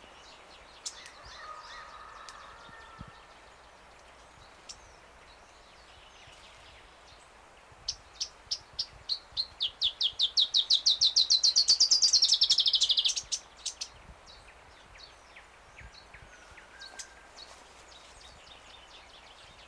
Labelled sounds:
Black-crested Warbler (Myiothlypis nigrocristata)